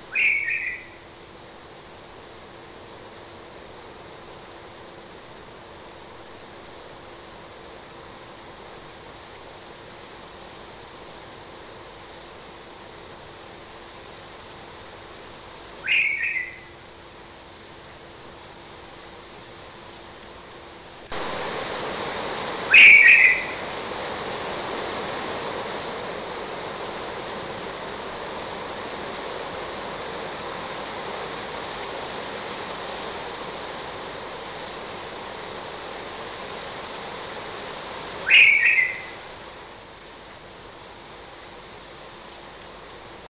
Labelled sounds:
Brown Tinamou (Crypturellus obsoletus)
- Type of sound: call